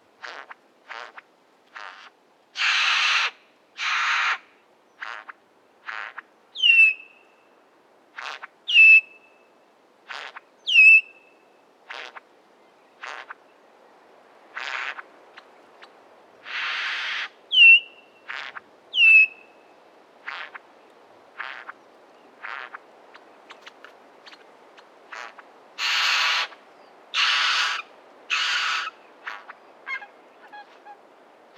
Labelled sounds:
Spotted Bowerbird (Chlamydera maculata)